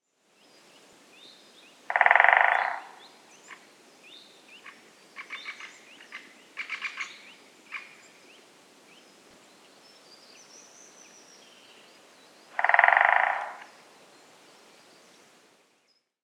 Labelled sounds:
Great Spotted Woodpecker (Dendrocopos major)
- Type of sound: call, drumming
- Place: Sierra de Cazorla Comarca (near Cazorla), Jaén, Andalucía, Spain
- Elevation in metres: 1400
- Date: 2018-04-18 10:00